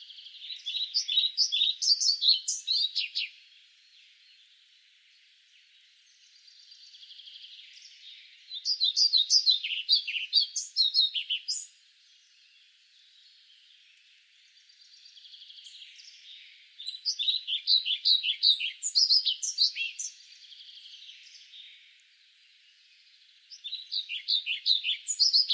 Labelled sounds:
European Pied Flycatcher (Ficedula hypoleuca)
- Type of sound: song